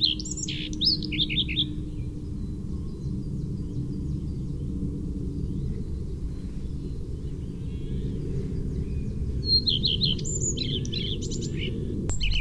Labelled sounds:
Common Redstart (Phoenicurus phoenicurus)